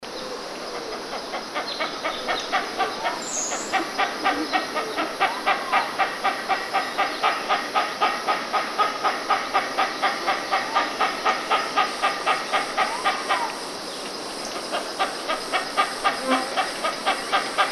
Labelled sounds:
Blyth's Hornbill (Rhyticeros plicatus)
- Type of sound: call
- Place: Chupukama Ridge Guadalcanal 1320m, Solomon Islands
- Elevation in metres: 1300
- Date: 2015-09-14 06:21